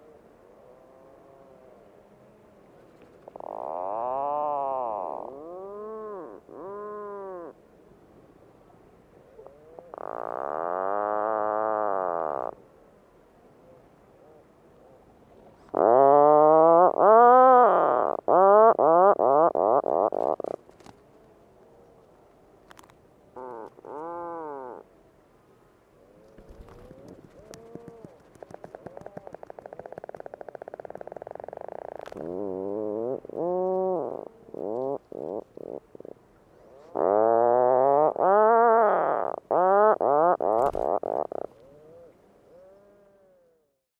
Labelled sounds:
Atlantic Puffin (Fratercula arctica)
- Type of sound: call